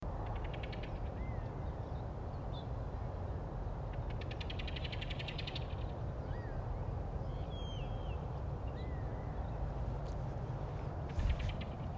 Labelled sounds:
Cactus Wren (Campylorhynchus brunneicapillus)
- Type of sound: song
- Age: adult
- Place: Desert Botanical Garden (near Phoenix), Maricopa County, Arizona, United States
- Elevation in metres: 380
- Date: 2019-05-21 5:27